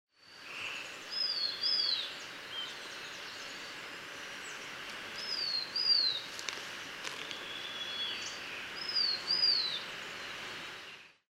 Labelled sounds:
Blue-winged Minla (Actinodura cyanouroptera)
- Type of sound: song
- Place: NW of Pangot, Uttarakhand, India
- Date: 2019-04-12 10:00